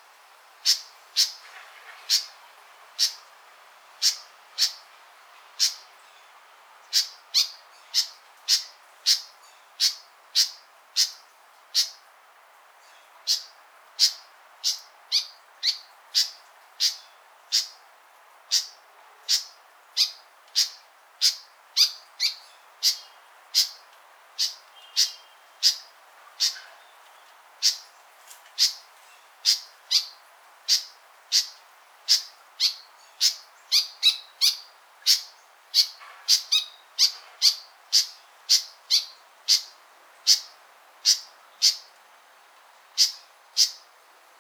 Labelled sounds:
Malaysian Pied Fantail (Rhipidura javanica)
- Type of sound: call